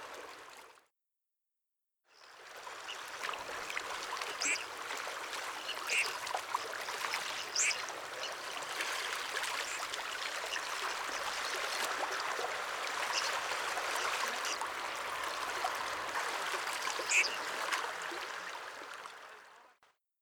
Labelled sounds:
Red-crested Pochard (Netta rufina)
- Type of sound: call